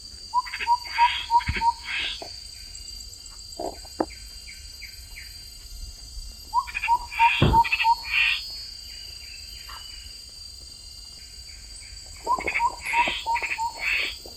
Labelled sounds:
Fluffy-backed Tit-Babbler (Macronus ptilosus)
- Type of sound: song
- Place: Panti Bird Sanctuary, Johor, Malaysia
- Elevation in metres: 10
- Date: 2022-06-19 10:12